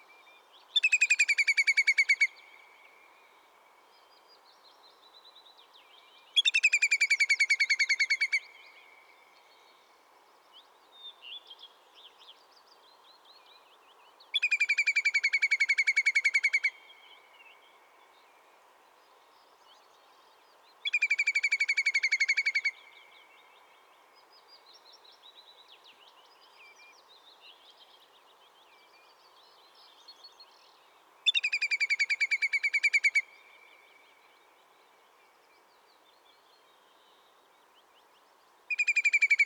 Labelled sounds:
Eurasian Whimbrel (Numenius phaeopus)